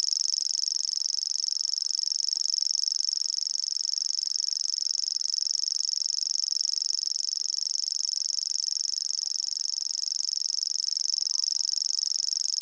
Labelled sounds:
Common Grasshopper Warbler (Locustella naevia)
- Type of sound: song